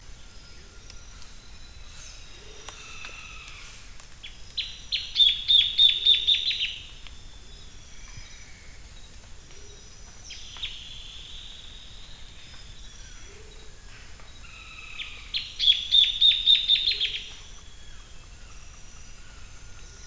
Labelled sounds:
Striated Antbird (Drymophila devillei)
- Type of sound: song
- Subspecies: subochracea
- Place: Rio Cristalino Jungle Lodge, Mato Grosso, Brazil
- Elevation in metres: 200
- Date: 2005-07-25 07:00